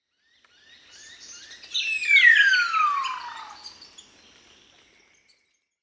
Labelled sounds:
Satin Bowerbird (Ptilonorhynchus violaceus)
- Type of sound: call
- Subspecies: violaceus
- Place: Royal National Park (near Lilyvale), New South Wales, Australia
- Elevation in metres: 220
- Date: 2013-09-03 10:00
- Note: Single descending whistle